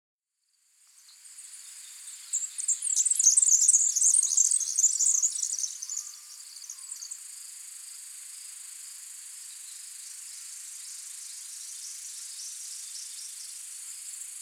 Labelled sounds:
Red-backed Fairywren (Malurus melanocephalus)
- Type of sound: song
- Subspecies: melanocephalus
- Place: Julatten, Mareeba Shire, Queensland, Australia
- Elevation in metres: 460
- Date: 2020-01-15 07:00